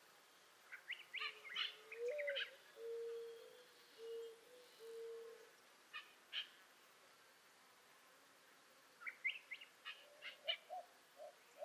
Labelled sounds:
Curve-billed Thrasher (Toxostoma curvirostre)
- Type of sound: song